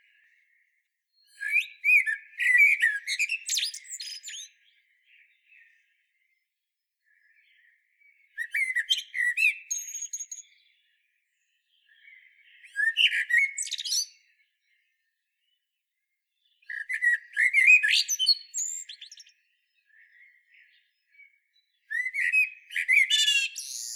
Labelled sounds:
Common Blackbird (Turdus merula)
- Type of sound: song